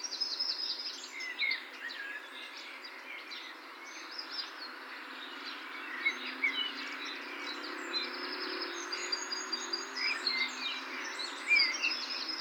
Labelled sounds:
European Goldfinch (Carduelis carduelis)